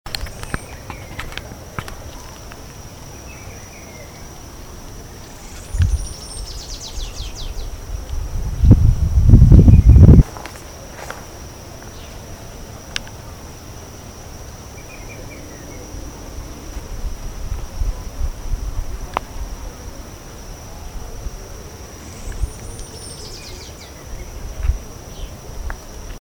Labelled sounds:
Yellow-headed Brushfinch (Atlapetes flaviceps)
- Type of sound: songl
- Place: Quinchia, Departamento de Risaralda, Colombia
- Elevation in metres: 1650
- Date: 2012-07-21 07:57